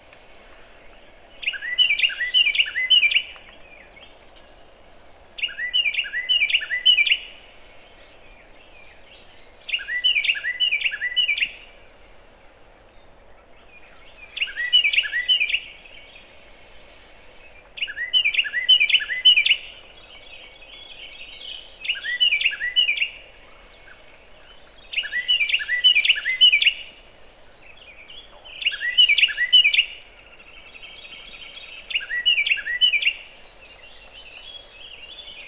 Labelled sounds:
Carolina Wren (Thryothorus ludovicianus)
- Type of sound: song
- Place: Sequoyah NWR, OK, United States
- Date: 1998-04-10 07:00
- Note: ID certainty 100%. (Archiv. tape 72 side B track 27 seq. A)